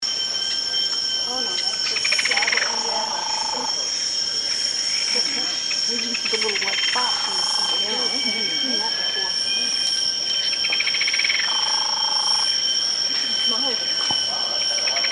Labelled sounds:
Grey-hooded Babbler (Cyanoderma bicolor)
- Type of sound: call, song
- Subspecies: bicolor
- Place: Sabah: Sepilok, Borneo, Malaysia
- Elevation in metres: 30
- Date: 1996-07-24